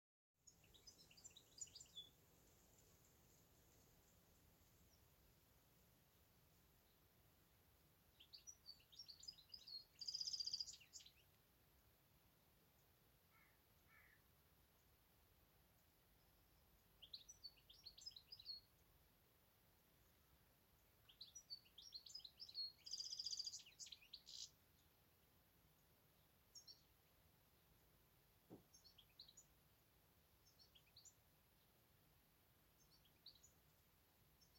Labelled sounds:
European Goldfinch (Carduelis carduelis)
- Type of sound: song
- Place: Caccuri, Provincia di Crotone, Calabria, Italy
- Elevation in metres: 600
- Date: 2022-03-11 15:00